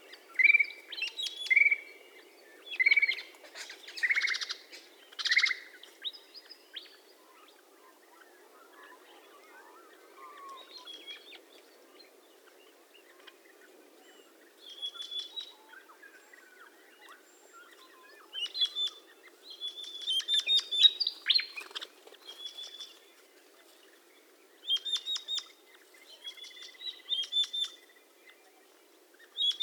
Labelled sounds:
Chestnut-crowned Babbler (Pomatostomus ruficeps)
- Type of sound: call